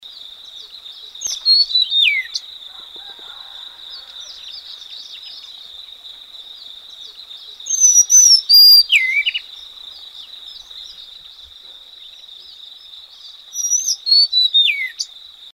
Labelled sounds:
Madagascar Magpie-Robin (Copsychus albospecularis)
- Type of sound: song
- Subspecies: inexspectatus
- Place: Andasibe, Perinet, Toamasina, Madagascar
- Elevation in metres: 950
- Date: 2013-11-04 07:30